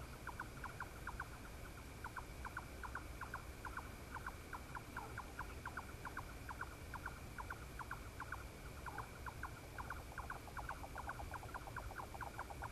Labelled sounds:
Red-necked Nightjar (Caprimulgus ruficollis)